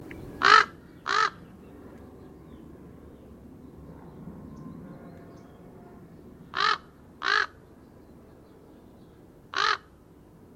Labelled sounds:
Northern Raven (Corvus corax)
- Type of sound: call
- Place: Castaic Lagoon park, Los Angeles County, California, United States
- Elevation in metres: 360
- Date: 2016-03-12 11:37